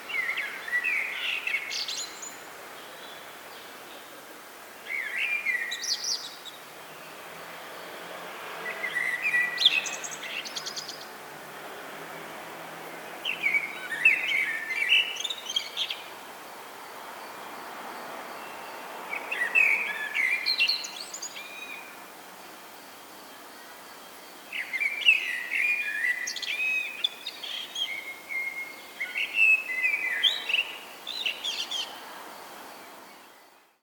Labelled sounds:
Common Blackbird (Turdus merula)
- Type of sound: song